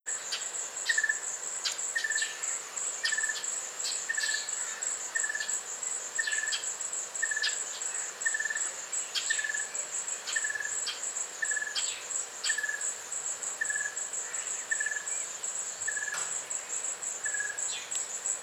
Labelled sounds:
Red-fronted Tinkerbird (Pogoniulus pusillus)
- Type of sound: call
- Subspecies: affinis
- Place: Maweni House, Kilifi, Kilifi County, Kenya
- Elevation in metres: 10
- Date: 2023-04-05 06:46
- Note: Calling from tree in beachfront garden. Higher-pitched call than recording made shortly before (XC793455). Recording amplified and high pass filter applied using Audacity